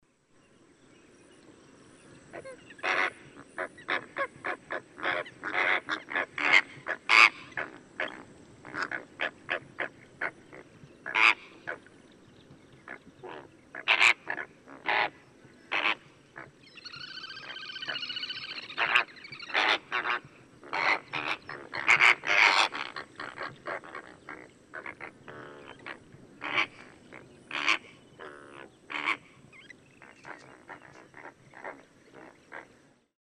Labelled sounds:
Greater Flamingo (Phoenicopterus roseus)
- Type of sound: call
- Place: Arusha National Park, Arusha, Tanzania
- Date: 2019-11-08 12:30